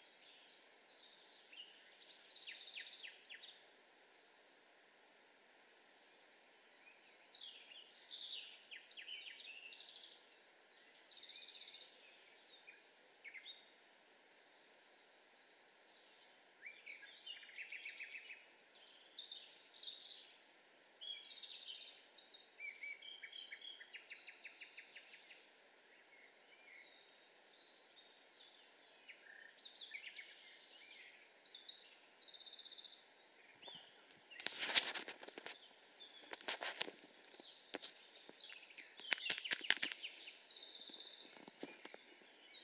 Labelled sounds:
Eastern Bonelli's Warbler (Phylloscopus orientalis)
- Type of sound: song